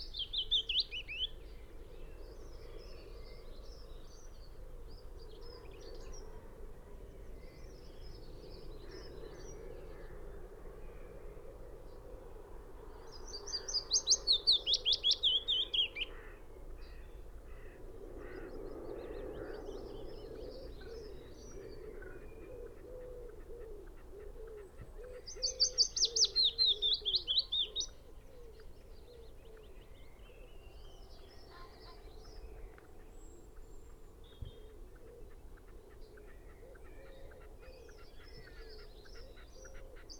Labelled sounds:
Willow Warbler (Phylloscopus trochilus)
- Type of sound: song